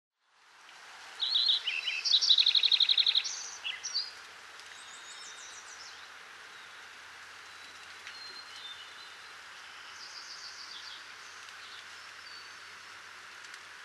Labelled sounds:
Lincoln's Sparrow (Melospiza lincolnii)
- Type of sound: song
- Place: Bear Creek, Seward, Kenai Peninsula Borough, Alaska, United States
- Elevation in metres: 30
- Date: 2016-06-04 17:00